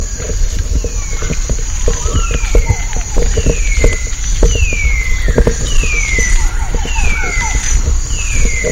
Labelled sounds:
Black Cicadabird (Edolisoma melas)
- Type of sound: song
- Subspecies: melas
- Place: Mile 38, Freeport, Mimika, Papua, Indonesia
- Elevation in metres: 130
- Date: 1997-01-26 06:21